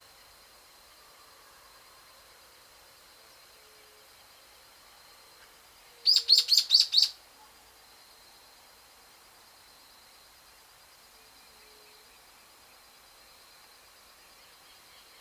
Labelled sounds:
Black-billed Scythebill (Campylorhamphus falcularius)
- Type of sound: song
- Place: Doutor Pedrinho, Doutor Pedrinho, Santa Catarina, Brazil
- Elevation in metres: 500
- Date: 2015-06-22 09:44